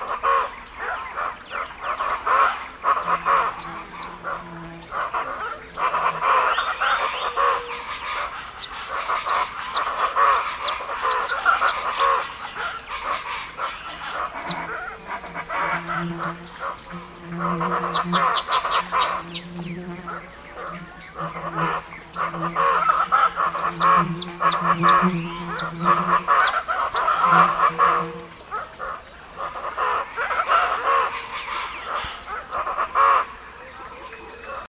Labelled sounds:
Saffron Finch (Sicalis flaveola)
- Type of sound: song